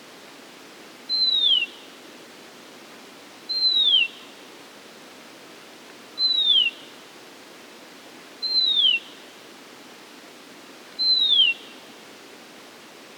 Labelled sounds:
Horsfield's Bronze Cuckoo (Chrysococcyx basalis)
- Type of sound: song